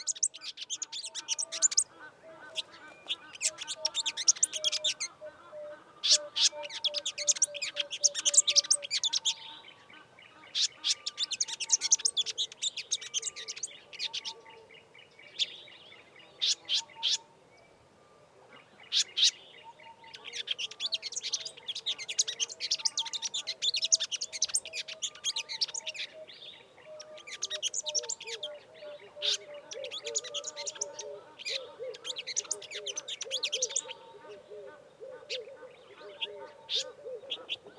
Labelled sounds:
Greater Double-collared Sunbird (Cinnyris afer)
- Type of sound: song
- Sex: male
- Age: adult
- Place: Makana Local Municipality (near Kings Heights), Western District, Eastern Cape, South Africa
- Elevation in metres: 220
- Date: 2021-10-10 10:00
- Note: Male bird seen singing his song and a softer subsong from the top of a tree on the roadside near a flowering Schotia afra tree in springtime